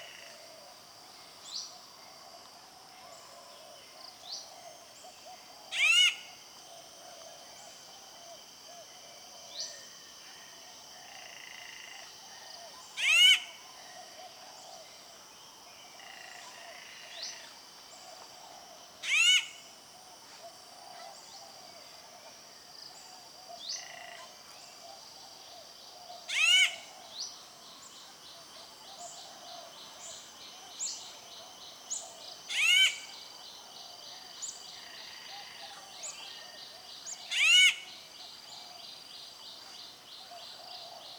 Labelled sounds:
Racket-tailed Treepie (Crypsirina temia)
- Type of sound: call